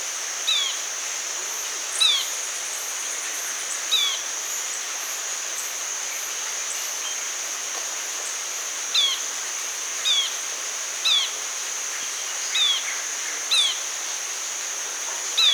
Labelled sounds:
Dusky-chested Flycatcher (Myiozetetes luteiventris)
- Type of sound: call
- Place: Reserva Natural La Isla Escondida, Orito, Putumayo, Colombia
- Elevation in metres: 850
- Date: 2018-12-31 17:00